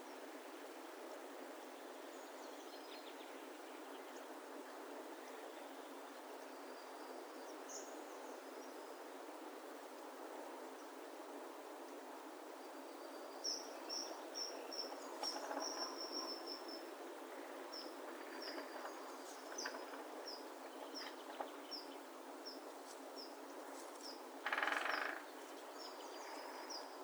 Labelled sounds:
Lesser Spotted Woodpecker (Dryobates minor)
- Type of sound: drumming